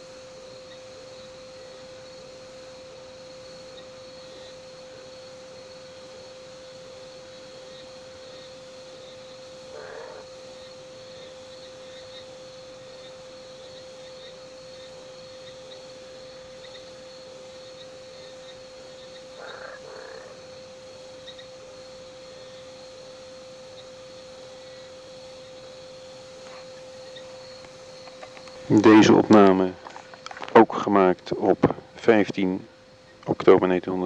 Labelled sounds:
Masked Tree Frog (Smilisca phaeota)